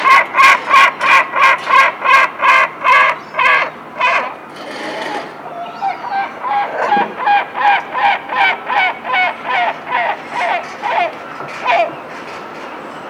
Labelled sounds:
Great Black-backed Gull (Larus marinus)
- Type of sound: call, song
- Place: Howth Port (near Dublin), Fingal, County Dublin, Ireland
- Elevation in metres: 0
- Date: 2017-01-24 09:00
- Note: 2 call series/song strophes of an adult bird given, first series not complete, harbour work sounds in the background